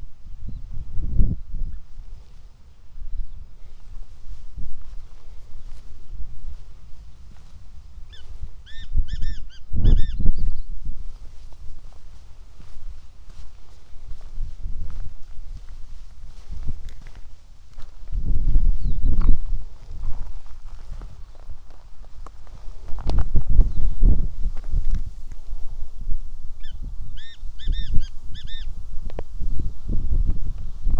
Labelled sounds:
Black Francolin (Francolinus francolinus)
- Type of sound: song